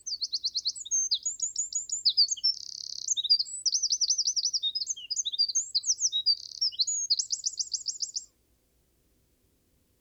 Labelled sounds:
Eurasian Wren (Troglodytes troglodytes)
- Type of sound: song